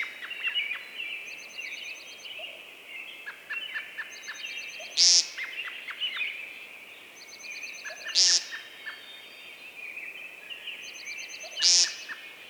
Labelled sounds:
American Woodcock (Scolopax minor)